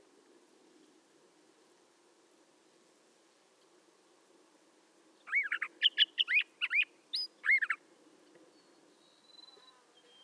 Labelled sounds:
Curve-billed Thrasher (Toxostoma curvirostre)
- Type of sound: song